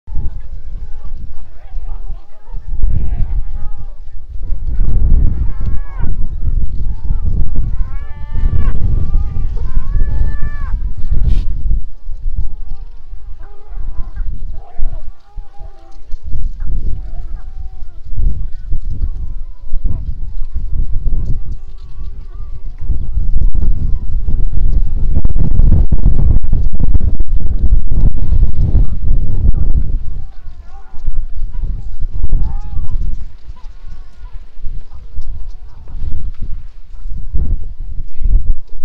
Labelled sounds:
Great White Pelican (Pelecanus onocrotalus)
- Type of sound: begging call, call
- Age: juvenile
- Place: Dagana, Saint-Louis Region, Senegal
- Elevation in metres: 0
- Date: 2020-02-24 12:00